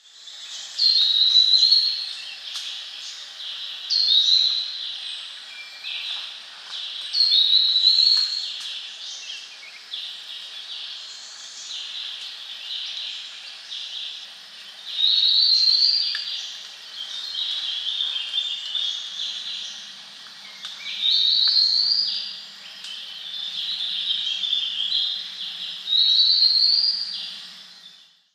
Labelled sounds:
Grey-headed Canary-flycatcher (Culicicapa ceylonensis)
- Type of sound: song
- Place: Sri Phang Nga National Park, Khura Buri, Chang Wat Phang-nga, Thailand
- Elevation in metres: 70
- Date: 2016-04-14 07:00